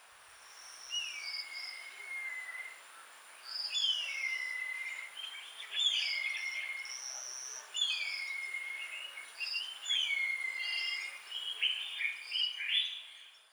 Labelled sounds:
Yellow-billed Kite (Milvus aegyptius)
- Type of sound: call
- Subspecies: parasitus
- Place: II Plateaux, Abidjan, Ivory Coast
- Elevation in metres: 70
- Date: 2017-04-07 17:15